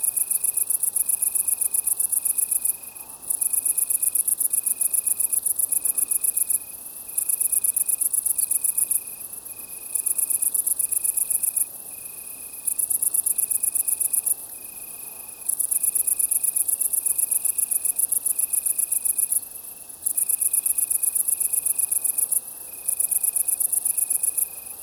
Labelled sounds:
Ortolan Bunting (Emberiza hortulana)
- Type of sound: nocturnal flight call
- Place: Davron, Yvelines, Île-de-France, France
- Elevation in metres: 110
- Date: 2021-09-06 02:00